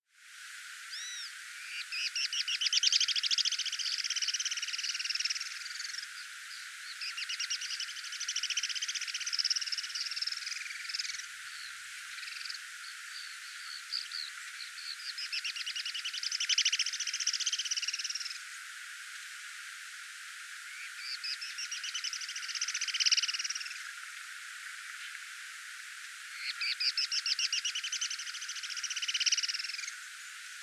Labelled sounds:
Line-fronted Canastero (Asthenes urubambensis)
- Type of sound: song
- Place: Bosque Unchog, Huánuco, Peru
- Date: 2008-07-29 11:00
- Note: ID certainty 100%. (Archiv. tape 533 side A track 129 seq. A)